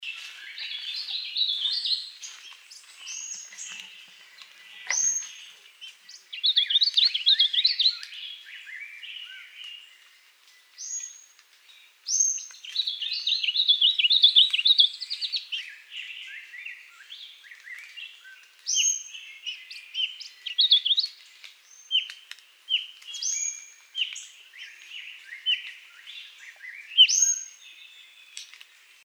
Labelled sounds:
Brown-capped Vireo (Vireo leucophrys)
- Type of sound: song
- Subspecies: strenuus
- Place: Campamento El Triunfo, Chiapas, Mexico
- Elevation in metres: 1900
- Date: 2015-03-26 07:38